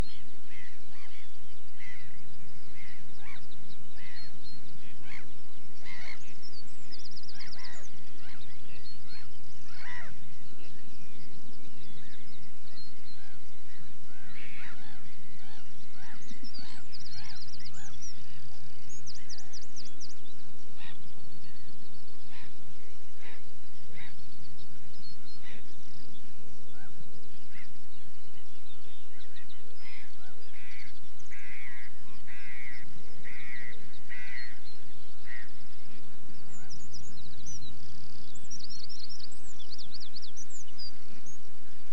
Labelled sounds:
Black-headed Gull (Chroicocephalus ridibundus)
- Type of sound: flight call
- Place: Tacumshane, Wexford, County Wexford, Ireland
- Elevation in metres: 0
- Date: 2022-04-29 07:30